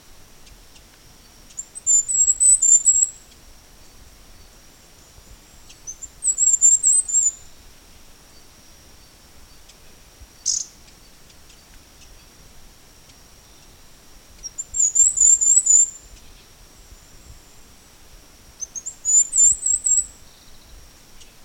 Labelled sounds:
Sunda Warbler (Phylloscopus grammiceps)
- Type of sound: call, song
- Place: Kecamatan Cipanas, Cianjur, Jawa Barat, Indonesia
- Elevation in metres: 1400
- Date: 1979-11-17 11:00
- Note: Two birds in small trees, in open area with bananas, surrounded by tall primary forest, at 1400m